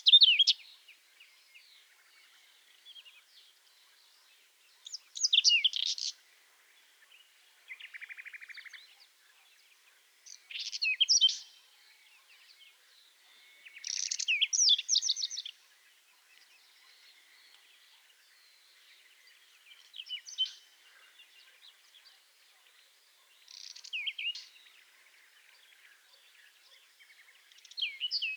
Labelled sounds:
Whinchat (Saxicola rubetra)
- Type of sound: song